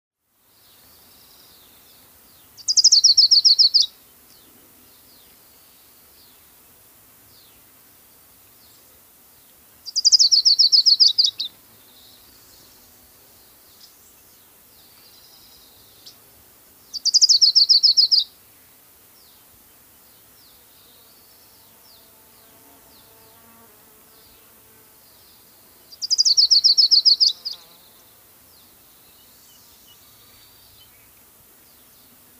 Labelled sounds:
Orange-crowned Warbler (Leiothlypis celata)
- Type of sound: song
- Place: Prisoner's Harbor, Santa Cruz Island, Santa Barbara Co., California, United States
- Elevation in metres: 0
- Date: 2017-02-12 11:34